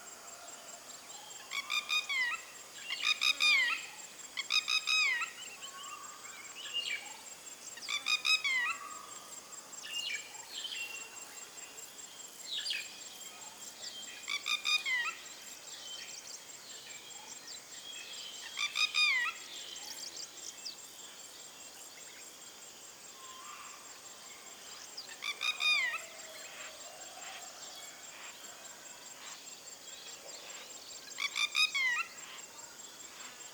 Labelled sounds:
Red-wattled Lapwing (Vanellus indicus)
- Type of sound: call
- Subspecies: atronuchalis
- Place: Huay Tueng Tao, Chiang Mai, Thailand
- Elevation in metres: 360
- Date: 2018-04-18 10:59